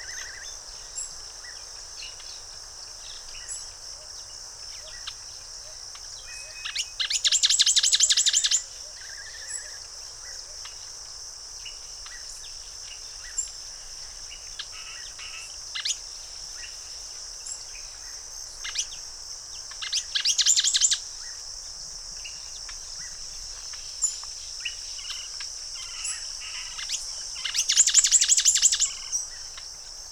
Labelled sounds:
Stripe-headed Sparrow (Peucaea ruficauda)
- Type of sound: song